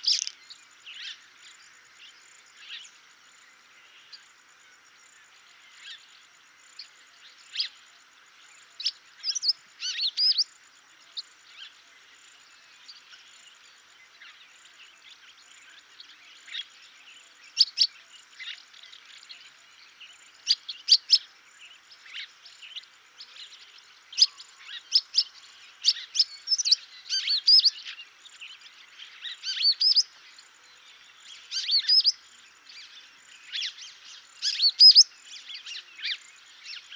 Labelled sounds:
Wire-tailed Swallow (Hirundo smithii)
- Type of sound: song